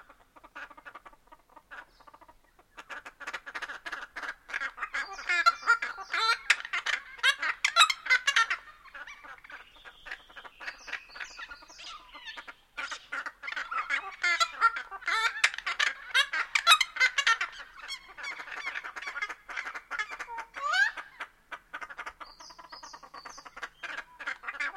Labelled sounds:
Noisy Friarbird (Philemon corniculatus)